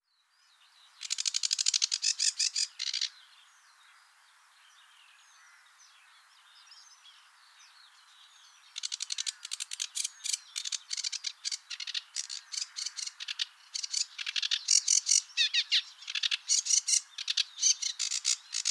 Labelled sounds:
Sedge Warbler (Acrocephalus schoenobaenus)
- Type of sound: song
- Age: adult
- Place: León (near Cembranos), León, Castilla y León, Spain
- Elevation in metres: 800
- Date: 2024-03-31 11:00
- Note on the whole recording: Bird singing in the middle of a willow tree. HPF 1700hz/24dB to reduce trafiice noise